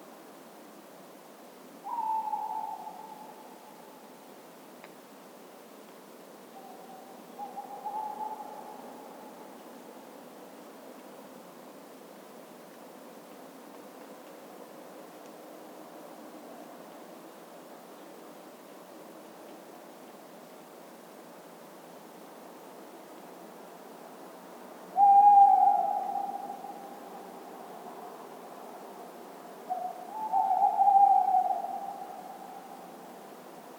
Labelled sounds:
Tawny Owl (Strix aluco)
- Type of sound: song